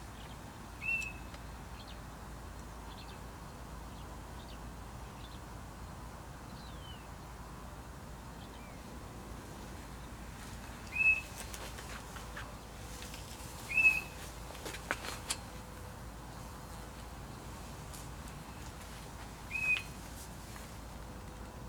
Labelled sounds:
European Golden Plover (Pluvialis apricaria)
- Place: Pecq, Hainaut, Wallonie, Belgium
- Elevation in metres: 50
- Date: 2020-09-29 10:00